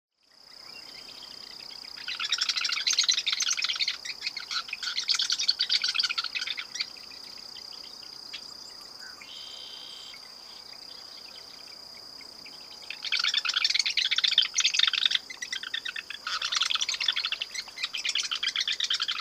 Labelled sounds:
Marsh Wren (Cistothorus palustris)
- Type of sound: song
- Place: River Lakes Conservation Area near Viera, Brevard Co, Florida, United States
- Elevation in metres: 0
- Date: 2018-04-06 08:50